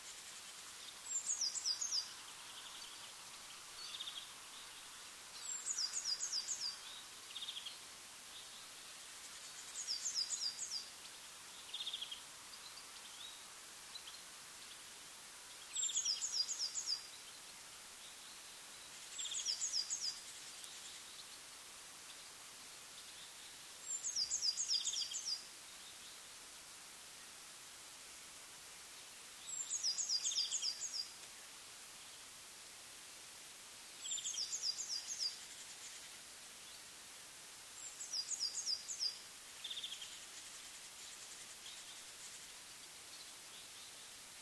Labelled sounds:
Eurasian Blue Tit (Cyanistes caeruleus)
- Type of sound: song